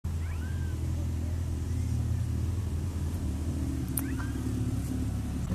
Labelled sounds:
Smooth-billed Ani (Crotophaga ani)
- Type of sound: call
- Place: Getúlio Vargas, Getúlio Vargas, Rio Grande do Sul, Brazil
- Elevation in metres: 700
- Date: 2014-07-19 16:28